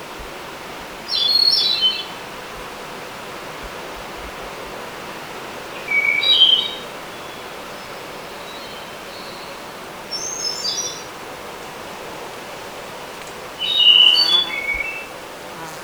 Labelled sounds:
Ruddy-capped Nightingale-Thrush (Catharus frantzii)
- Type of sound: song